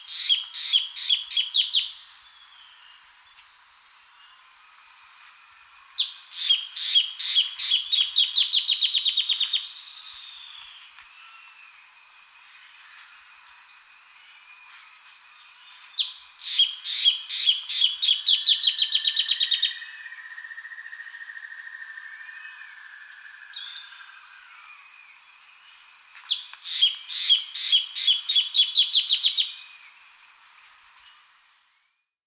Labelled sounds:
Striated Antbird (Drymophila devillei)
- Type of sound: ID certainty 100%. (Archiv. tape 543 side A track 116 seq. A)